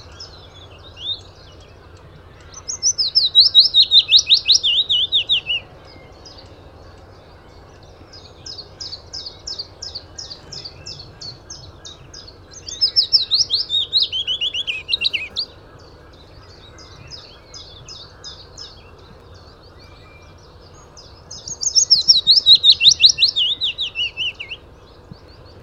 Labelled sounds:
Willow Warbler (Phylloscopus trochilus)
- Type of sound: song